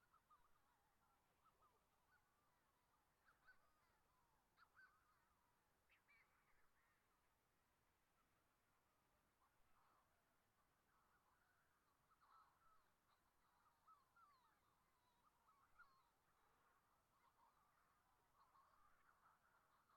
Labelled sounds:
Manx Shearwater (Puffinus puffinus)